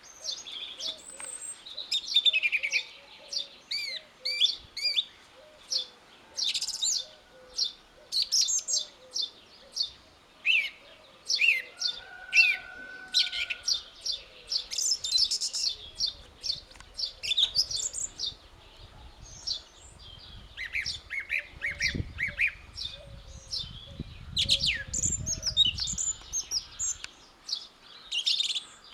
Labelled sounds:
Song Thrush (Turdus philomelos)
- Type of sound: song